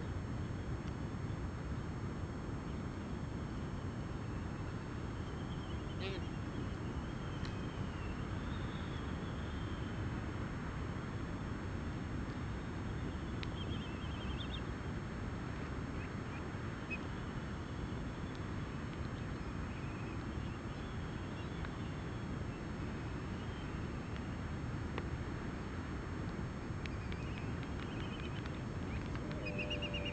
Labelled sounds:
Black-footed Albatross (Phoebastria nigripes)
- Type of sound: call